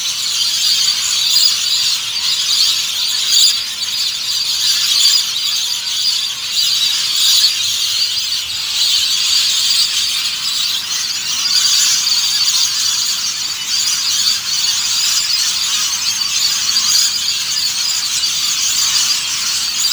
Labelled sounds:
Red-collared Lorikeet (Trichoglossus rubritorquis)
- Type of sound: call